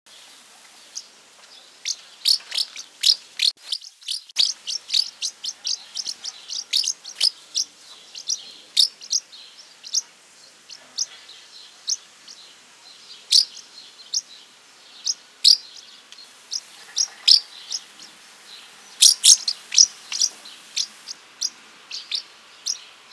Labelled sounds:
Common House Martin (Delichon urbicum)
- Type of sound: begging call, call
- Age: juvenile
- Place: Hofstetten near Landsberg, Upper Bavaria, Bavaria, Germany
- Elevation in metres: 700
- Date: 2014-07-14 13:30
- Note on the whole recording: 3 juveniles nearly fledged in their nest on a house wall, calling and begging while being feeded. Quarreling sound at the end (00:43)